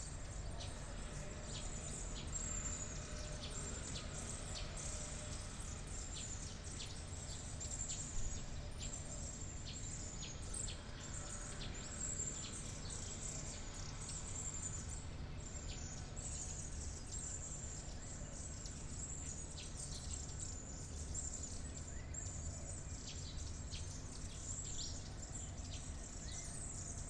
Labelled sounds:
Black-throated Bushtit (Aegithalos concinnus)
- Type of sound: call